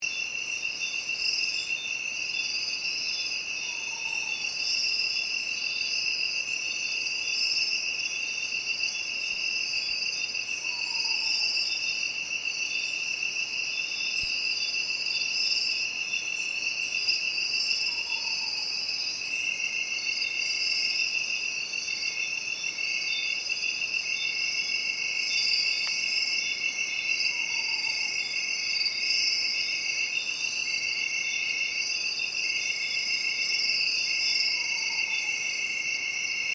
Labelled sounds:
Latham's Francolin (Peliperdix lathami)
- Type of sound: song
- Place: Cavalla Forest, Grand Gedeh, Liberia
- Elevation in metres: 260
- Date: 2013-02-28 22:10